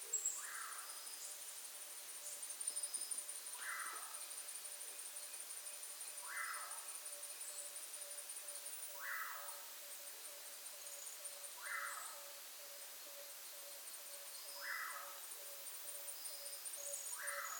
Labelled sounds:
Tawny-bellied Screech Owl (Megascops watsonii)
- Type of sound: song